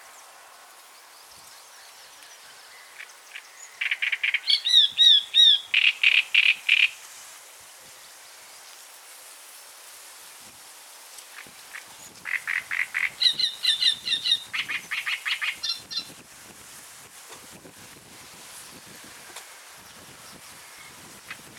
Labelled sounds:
Great Reed Warbler (Acrocephalus arundinaceus)
- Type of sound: song